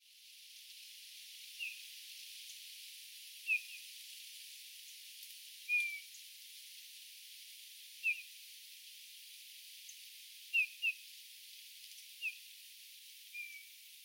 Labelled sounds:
Eurasian Bullfinch (Pyrrhula pyrrhula)
- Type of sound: call types
- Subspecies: europaea
- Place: Tettnanger Wald FN Bodenseekreis 440 call, Germany
- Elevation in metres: 2
- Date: 2014-11-29 13:30